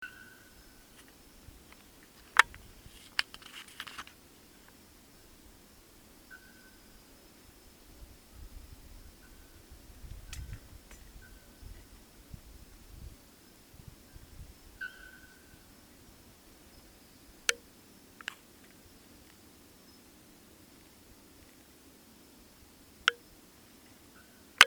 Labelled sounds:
Bare-throated Bellbird (Procnias nudicollis)
- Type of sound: song
- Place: São Francisco do Sul, Santa Catarina, Brazil
- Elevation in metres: 20
- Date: 2013-08-09 15:30